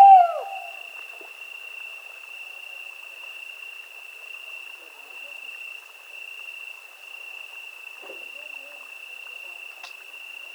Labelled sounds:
Tawny Owl (Strix aluco)
- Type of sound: call